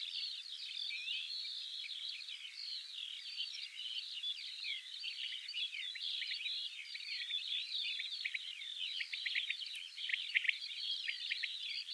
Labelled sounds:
Common Quail (Coturnix coturnix)